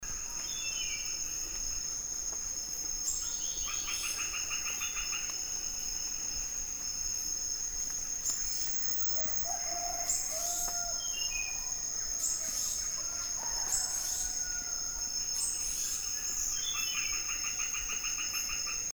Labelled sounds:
Banggai Jungle Flycatcher (Cyornis pelingensis)
- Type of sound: song
- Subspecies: pelingensis
- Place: Kokolomboi site 1 above village, Indonesia
- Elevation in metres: 650
- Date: 2011-06-28 06:00
- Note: This species is fairly common in tall forest at this altitude